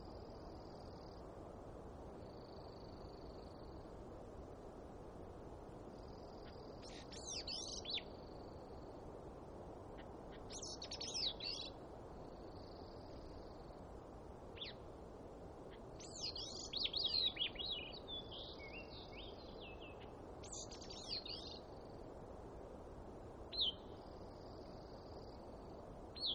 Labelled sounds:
Grey-cheeked Thrush (Catharus minimus)
- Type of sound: song
- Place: Narvak Lake North, Alaska, United States
- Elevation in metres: 186
- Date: 2014-06-14